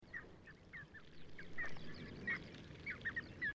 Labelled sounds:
Red Knot (Calidris canutus)
- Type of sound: call
- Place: Great Britain (near Kilnsea), East Riding of Yorkshire, England, United Kingdom
- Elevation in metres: 0
- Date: 2019-09-29 08:30